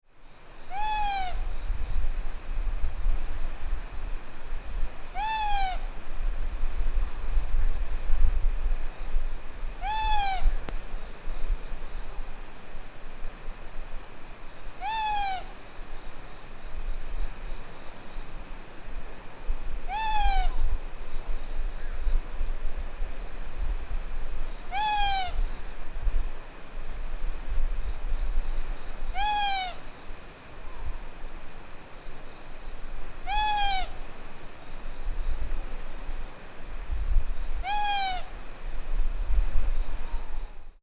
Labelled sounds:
Japanese Scops Owl (Otus semitorques)
- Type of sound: call
- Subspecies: pryeri
- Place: Kunigami, Okinawa, Japan
- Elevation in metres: 220
- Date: 2019-03-28 20:00
- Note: male?